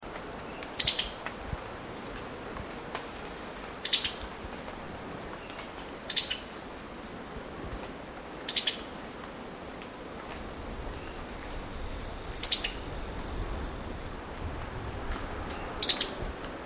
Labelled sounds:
Summer Tanager (Piranga rubra)
- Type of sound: call
- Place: Altos del Maria, Panama
- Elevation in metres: 1000
- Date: 2009-02-26 10:00